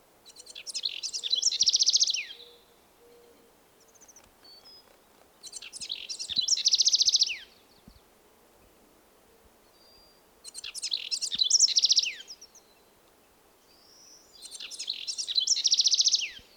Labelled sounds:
House Wren (Troglodytes aedon)
- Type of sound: song
- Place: Prescott National Forest (near Prescott), Yavapai, Arizona, United States
- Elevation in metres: 1800
- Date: 2013-05-09 08:00
- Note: Bird was singing from 40 ft up in a Ponderosa Pine